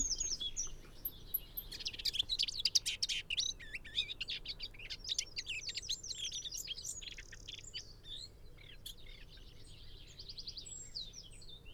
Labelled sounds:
Lesser Whitethroat (Curruca curruca)
- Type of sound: song, subsong
- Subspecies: curruca
- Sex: male
- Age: adult
- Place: Ryedale District, (near Helperthorpe), North Yorkshire, England, United Kingdom
- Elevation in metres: 100
- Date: 2022-04-29 06:39